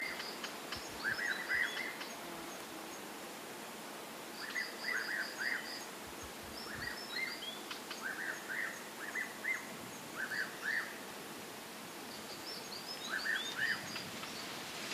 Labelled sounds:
Elegant Pitta (Pitta elegans)
- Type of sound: song
- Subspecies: elegans
- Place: Daurendale, Roti island, Nusa Tenggara, Indonesia
- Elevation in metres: 50
- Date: 2004-12-19 09:00
- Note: Large numbers calling at dusk, perhaps more than 10 in small area. Note tacking calls, preceding 3 note song